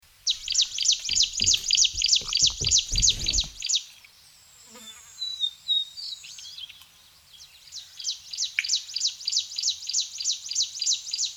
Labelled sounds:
Chinese Leaf Warbler (Phylloscopus yunnanensis)
- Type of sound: song
- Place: Lingshan, Mentougou, Beijing Shi, China
- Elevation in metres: 1600
- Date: 2023-06-18 09:30